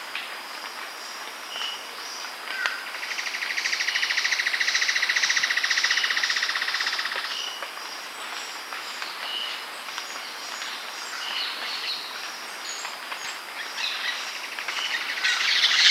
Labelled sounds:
Alagoas Foliage-gleaner (Philydor novaesi)